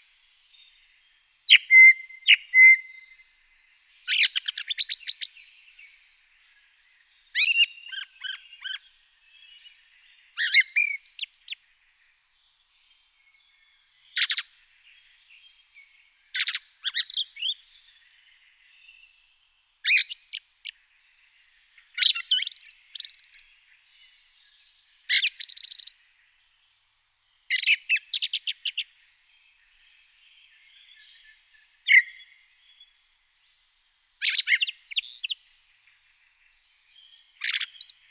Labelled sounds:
Ring Ouzel (Turdus torquatus)
- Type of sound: song